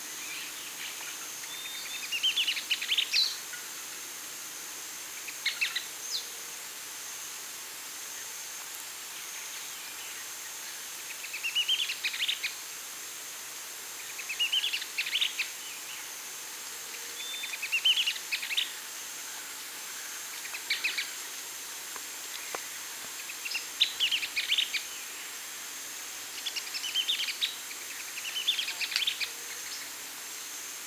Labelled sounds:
Mouse-colored Tyrannulet (Phaeomyias murina)
- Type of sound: song
- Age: adult
- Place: Puerto Hamburgo, Riberalta, Beni, Bolivia
- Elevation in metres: 130
- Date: 2023-09-19 08:26